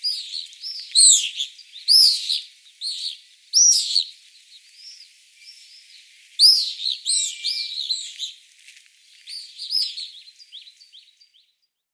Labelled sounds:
Pallid Swift (Apus pallidus)
- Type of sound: flight call
- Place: Limassol, Cyprus
- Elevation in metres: 1700
- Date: 2016-04-06 13:00